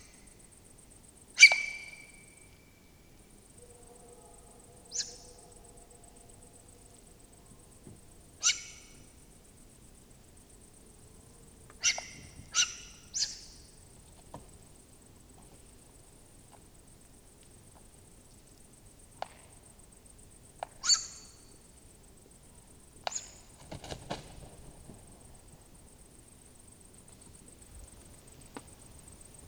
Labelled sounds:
Ural Owl (Strix uralensis)